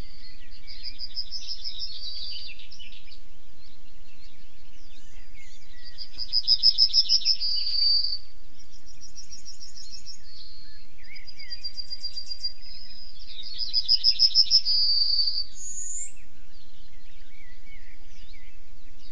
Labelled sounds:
Yellowhammer (Emberiza citrinella)
- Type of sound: song